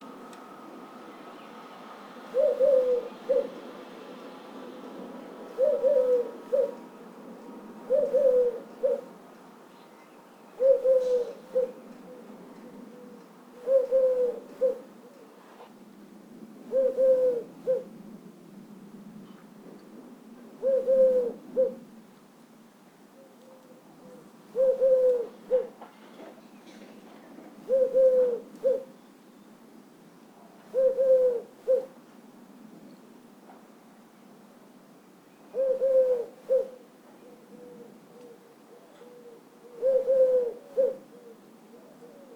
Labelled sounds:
Eurasian Collared Dove (Streptopelia decaocto)
- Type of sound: song
- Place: Maarssen, Maarssen, Utrecht, Netherlands
- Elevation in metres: 0
- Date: 2016-07-26 12:00